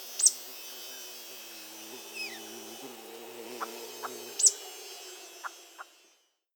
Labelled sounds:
Checker-throated Stipplethroat (Epinecrophylla fulviventris)
- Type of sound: call
- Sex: female
- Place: Pipeline Road, Colon, Panama
- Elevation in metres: 100
- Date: 2019-01-30 11:00